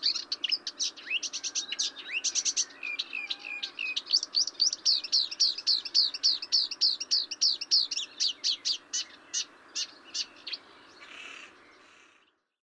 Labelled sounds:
Marsh Warbler (Acrocephalus palustris)
- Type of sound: song